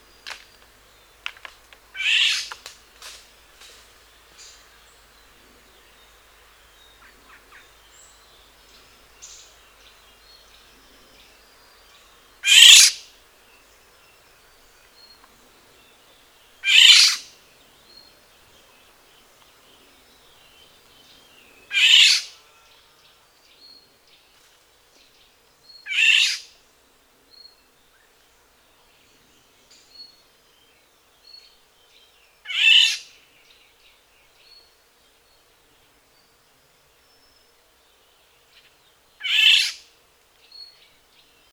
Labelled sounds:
Eurasian Golden Oriole (Oriolus oriolus)